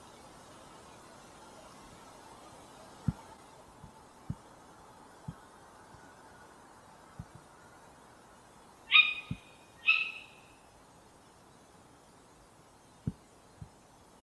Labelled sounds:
Tawny Owl (Strix aluco)